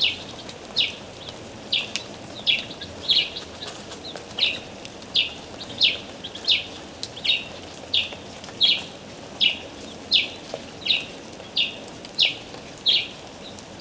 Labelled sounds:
Southern Grey-headed Sparrow (Passer diffusus)
- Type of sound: call